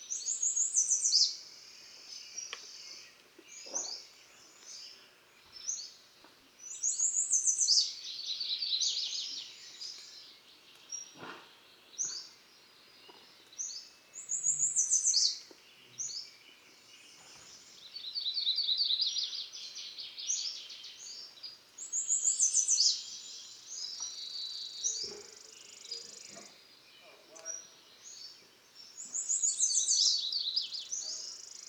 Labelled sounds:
American Yellow Warbler (Setophaga aestiva)
- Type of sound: song